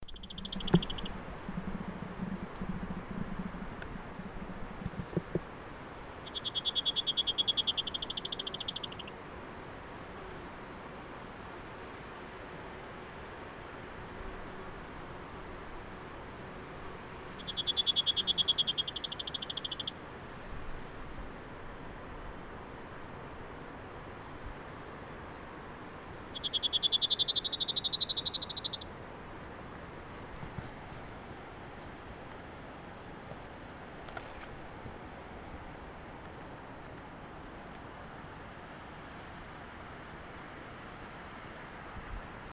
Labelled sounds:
Brewer's Sparrow (Spizella breweri)
- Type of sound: song
- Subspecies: taverneri
- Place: Piegan Pass GNP, Glacier County, Montana, United States
- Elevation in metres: 2300
- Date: 2015-07-02 16:14